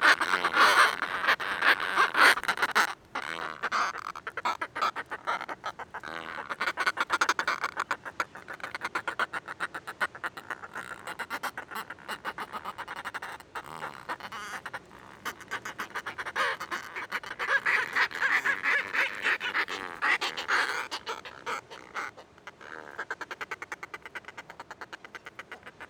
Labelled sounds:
Northern Fulmar (Fulmarus glacialis)
- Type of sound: call